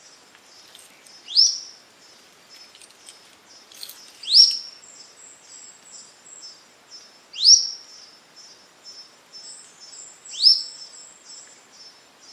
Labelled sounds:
Plain Xenops (Xenops minutus)
- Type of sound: call
- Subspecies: alagoanus
- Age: adult
- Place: ESEC de Murici, Murici-AL, Alagoas, Brazil
- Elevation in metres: 600
- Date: 2022-01-11 13:02